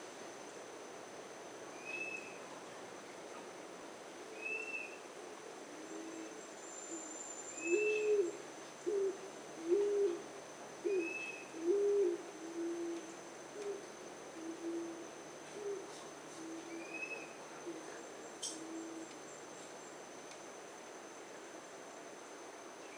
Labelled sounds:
Scaled Pigeon (Patagioenas speciosa)
- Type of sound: song